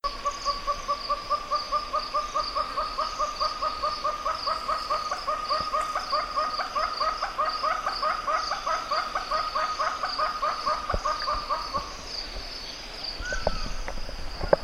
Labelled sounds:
Northern Red-billed Hornbill (Tockus erythrorhynchus)
- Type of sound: call
- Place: Mole National Park, Ghana
- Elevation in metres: 460
- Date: 2013-09-19 16:15